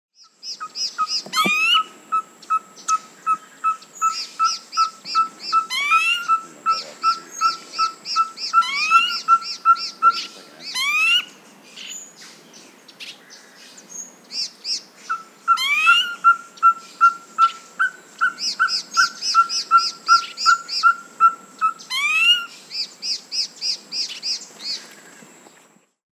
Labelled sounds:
Clay-colored Thrush (Turdus grayi)
- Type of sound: call
- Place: San Juan Bautista Valle Nacional, San Juan Bautista Valle Nacional, Oaxaca, Mexico
- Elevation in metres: 240
- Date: 2017-12-20 10:00